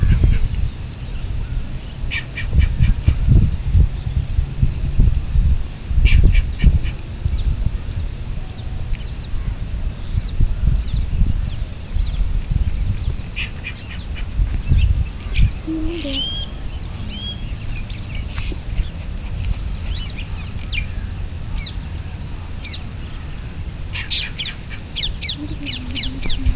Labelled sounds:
Stork-billed Kingfisher (Pelargopsis capensis)
- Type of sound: call
- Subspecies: capensis
- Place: Andamkulam (near Trincomalee), Trincomalee, Eastern Province, Sri Lanka
- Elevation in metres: 10
- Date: 2021-10-19 06:45